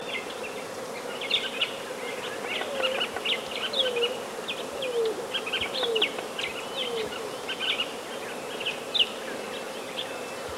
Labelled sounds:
Lesser Roadrunner (Geococcyx velox)
- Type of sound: song
- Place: Volcán del Fuego, Jalisco, Mexico
- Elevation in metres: 1200
- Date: 2002-03-26 08:30
- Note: ID certainty 100%. (Archiv. tape 142 side A track 21 seq. A)